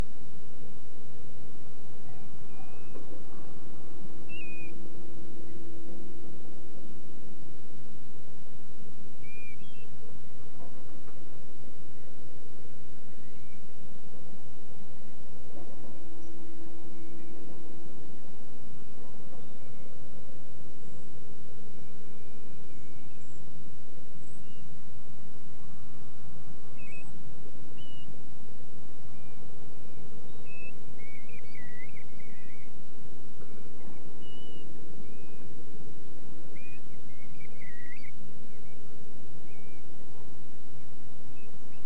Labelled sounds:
European Golden Plover (Pluvialis apricaria)
- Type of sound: nocturnal flight call
- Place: Tacumshane, Wexford, County Wexford, Ireland
- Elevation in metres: 0
- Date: 2021-12-18 02:30